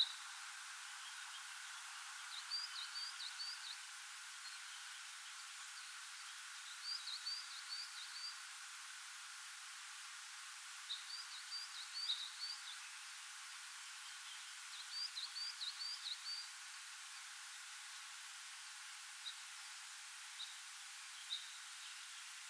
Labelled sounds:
Coal Tit (Periparus ater)
- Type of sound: song